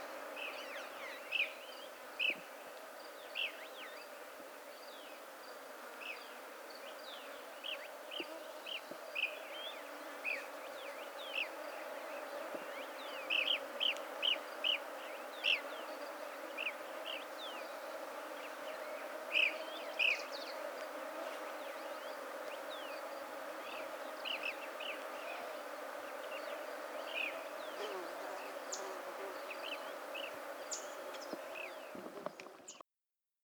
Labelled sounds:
Blue-cheeked Bee-eater (Merops persicus)
- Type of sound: flight call